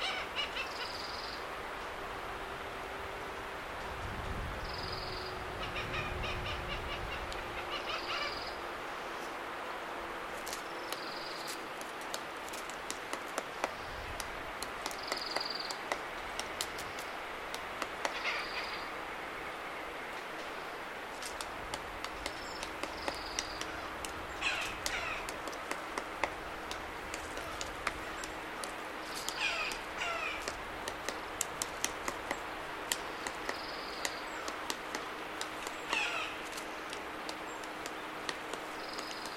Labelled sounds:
Magellanic Woodpecker (Campephilus magellanicus)
- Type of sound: call